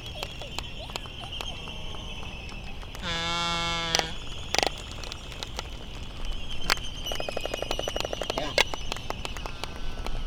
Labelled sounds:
Laysan Albatross (Phoebastria immutabilis)